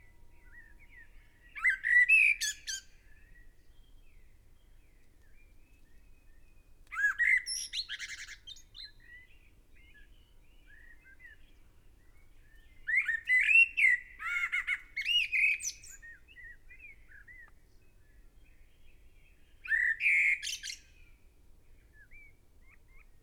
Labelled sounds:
Common Blackbird (Turdus merula)
- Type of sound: song